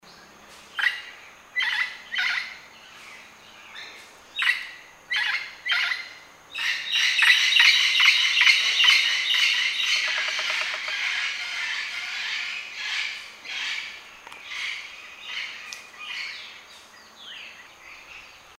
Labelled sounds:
Northern Mealy Amazon (Amazona guatemalae)
- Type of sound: call
- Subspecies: guatemalae
- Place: Tikal National Park, Peten, Guatemala
- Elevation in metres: 240
- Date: 2013-03-11 08:00
- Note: Several pairs of birds flying around the palms outside the lodge